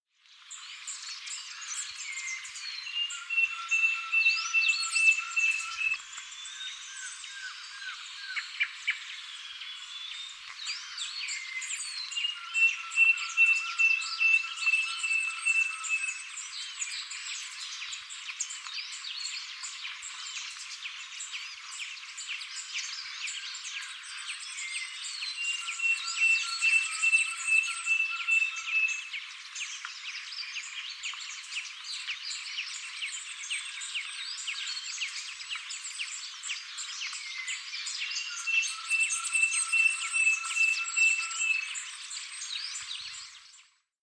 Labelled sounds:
Peruvian Wren (Cinnycerthia peruana)
- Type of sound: song
- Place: Villa Rica-Oxapampa road, Pasco, Peru
- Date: 2008-08-03 06:00
- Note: ID certainty 100%. (Archiv. tape 536 side A track 73 seq. A)